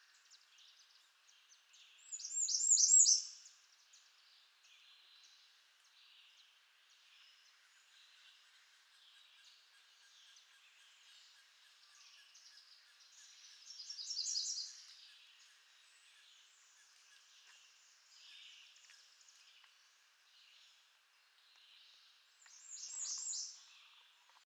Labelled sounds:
American Redstart (Setophaga ruticilla)
- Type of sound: song